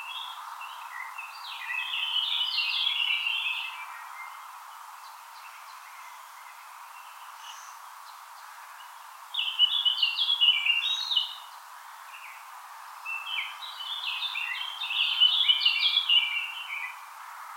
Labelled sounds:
Eurasian Blackcap (Sylvia atricapilla)
- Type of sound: song